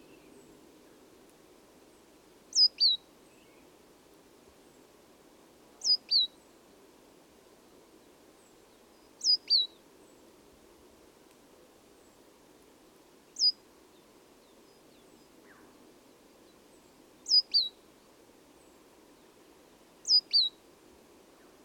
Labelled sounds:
Coal Tit (Periparus ater)
- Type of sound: call